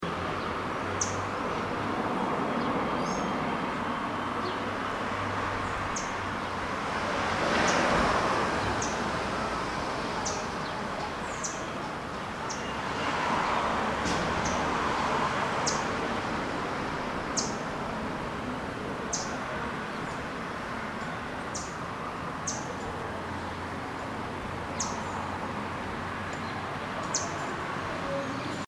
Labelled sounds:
Blackpoll Warbler (Setophaga striata)
- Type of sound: call
- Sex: male
- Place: Interlagos, Praça da rua Nantes, Brazil
- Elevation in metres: 750
- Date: 2021-01-03 11:15
- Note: A single male with winter plumage, monitored in the region. Other recordings, images and videos